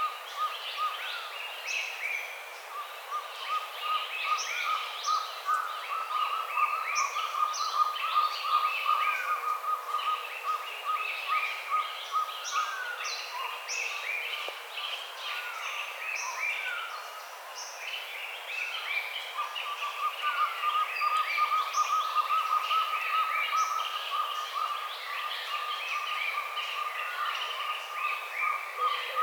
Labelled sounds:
Bar-tailed Trogon (Apaloderma vittatum)
- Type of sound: song